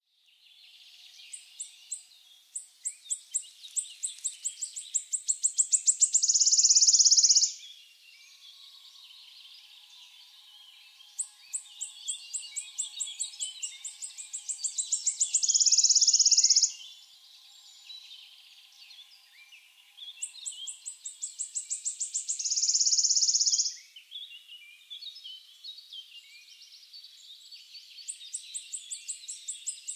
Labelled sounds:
Wood Warbler (Phylloscopus sibilatrix)
- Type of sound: song
- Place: Lüchow-Dannenberg (near Gartow), Niedersachsen, Germany
- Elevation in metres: 30
- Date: 2016-05-05 05:30